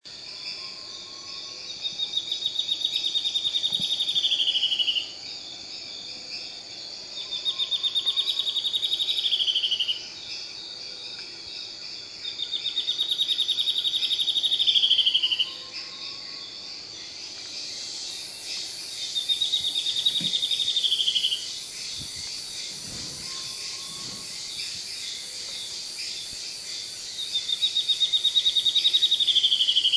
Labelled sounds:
Rufous-faced Antbird (Myrmelastes rufifacies)
- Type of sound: song
- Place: Maues, state of Amazonas, Brazil
- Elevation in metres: 70
- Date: 2009-03-01 6:15
- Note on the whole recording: in flooded forest